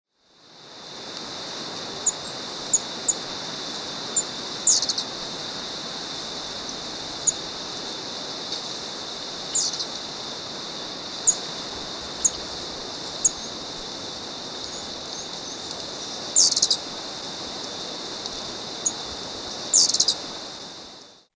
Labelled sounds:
Western Emerald (Chlorostilbon melanorhynchus)
- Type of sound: calls, song
- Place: Pichincha: Tumbaco area, Ecuador
- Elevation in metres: 2300